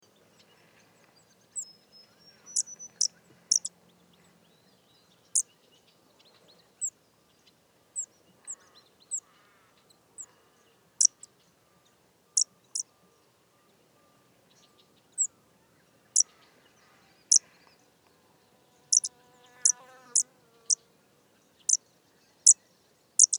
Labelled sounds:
Superb Fairywren (Malurus cyaneus)
- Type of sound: call, song
- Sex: female, male
- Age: adult
- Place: Bakers Beach, Tasmania, Australia
- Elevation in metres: 10
- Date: 2020-06-29 10:30
- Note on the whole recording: M & F foraging side by side. Short burst of song by male at 0:48. Grey Shrikethrush at 0:20